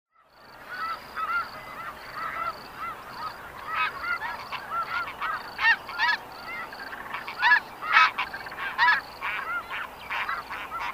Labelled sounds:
Snow Goose (Anser caerulescens)
- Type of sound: call
- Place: Vendel Road, Salton Sea NWR, Brawley, Imperial County, California, United States
- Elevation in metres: -70
- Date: 2018-01-30 10:08